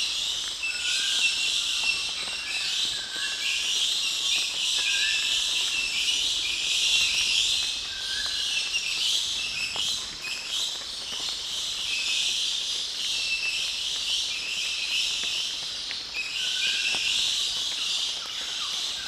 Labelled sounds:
Black Lory (Chalcopsitta atra)
- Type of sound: call